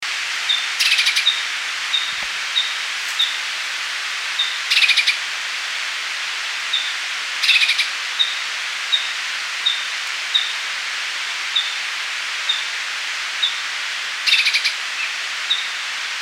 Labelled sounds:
Yellow-streaked Greenbul (Phyllastrephus flavostriatus)
- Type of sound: call
- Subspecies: vincenti
- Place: Ruo Gorge, Mt Mulanje, Southern Region, Malawi
- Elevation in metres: 1100
- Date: 2015-12-10 15:24